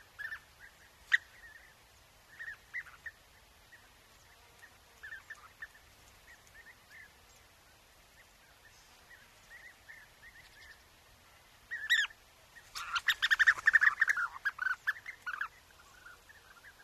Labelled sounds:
European Bee-eater (Merops apiaster)